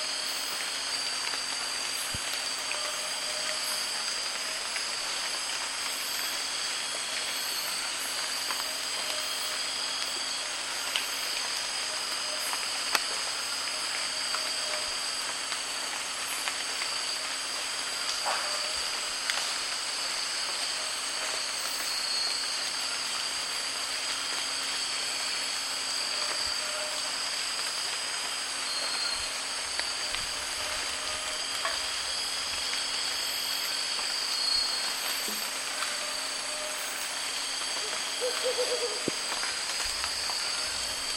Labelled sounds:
Brown Wood Owl (Strix leptogrammica)
- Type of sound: call